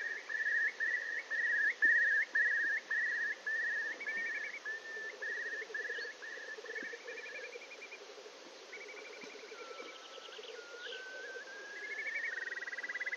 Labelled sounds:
Eurasian Whimbrel (Numenius phaeopus)